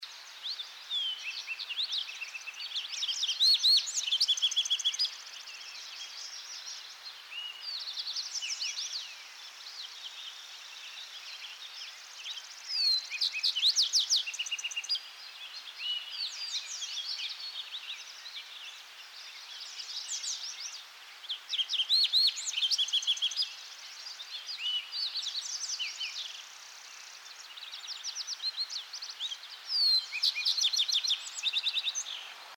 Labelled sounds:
Thick-billed Fox Sparrow (Passerella megarhyncha)
- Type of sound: song
- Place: Chinquapin, Yosemite National Park, Mariposa, California, United States
- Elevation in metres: 1700
- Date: 1998-06-23